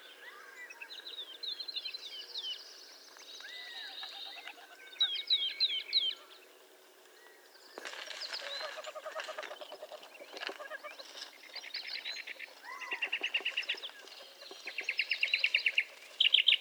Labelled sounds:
Lesser Nighthawk (Chordeiles acutipennis)